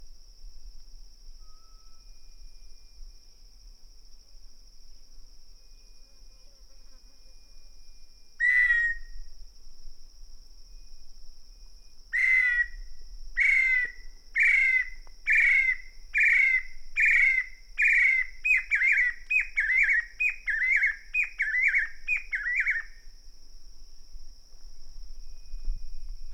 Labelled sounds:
Singing Quail (Dactylortyx thoracicus)
- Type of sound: song
- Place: Cañon del Sumidero, Chiapas, Mexico
- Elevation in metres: 1200
- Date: 2007-06-17 08:00